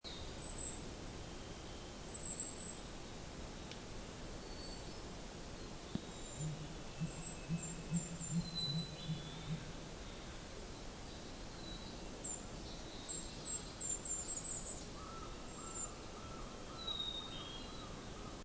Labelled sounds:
Golden-crowned Kinglet (Regulus satrapa)
- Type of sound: song
- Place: Murchison Island, Haida Gwaii, British Columbia, Canada
- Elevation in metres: 30
- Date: 2012-04-17 07:00
- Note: No modifications to recording made with SM2. Habitat is old growth spruce-hemlock-red cedar forest. Unit approximately 100 m from shoreline